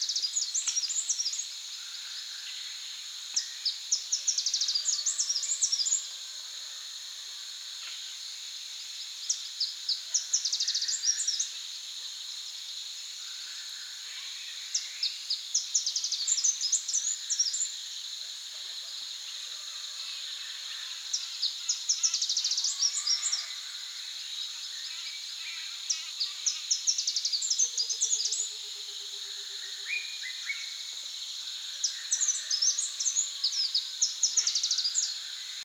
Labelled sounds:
Purple-banded Sunbird (Cinnyris bifasciatus)
- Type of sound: song